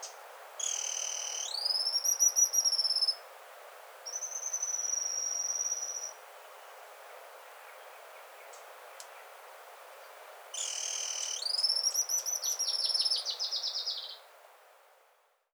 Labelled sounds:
Bronze-olive Pygmy Tyrant (Pseudotriccus pelzelni)
- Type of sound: call, song
- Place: Reserva Tapichalaca, Valladolid, Zamora-Chinchipe, Ecuador
- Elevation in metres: 2500
- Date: 2023-03-23 07:00
- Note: two birds vocalizing